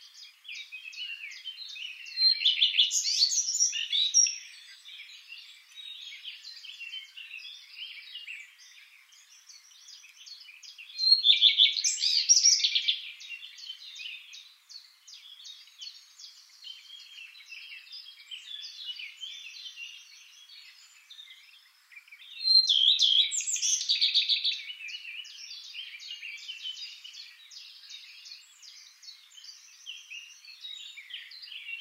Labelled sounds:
Common Redstart (Phoenicurus phoenicurus)
- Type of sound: song